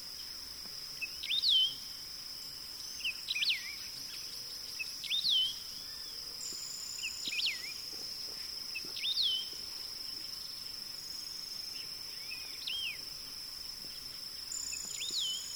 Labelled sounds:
Wedge-tailed Grass Finch (Emberizoides herbicola)